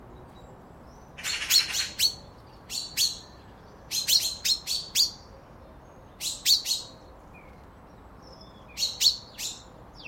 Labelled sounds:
Common Chaffinch (Fringilla coelebs)
- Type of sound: call, song
- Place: Poitiers, Vienne, Nouvelle-Aquitaine, France
- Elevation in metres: 100
- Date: 2017-02-18 08:30